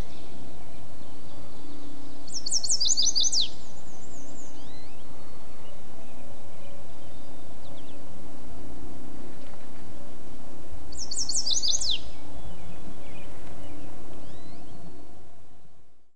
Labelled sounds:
Chestnut-sided Warbler (Setophaga pensylvanica)
- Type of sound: song